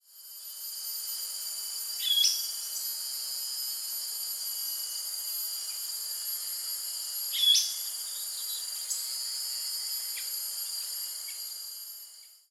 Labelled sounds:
Buff-vented Bulbul (Iole crypta)
- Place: Panti Bird Sanctuary, Johor, Malaysia
- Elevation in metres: 10
- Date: 2022-08-07 10:30